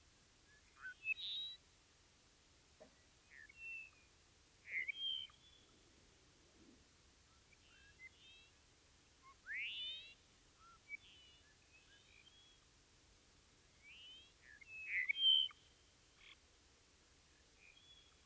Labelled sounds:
Dupont's Lark (Chersophilus duponti)
- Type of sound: song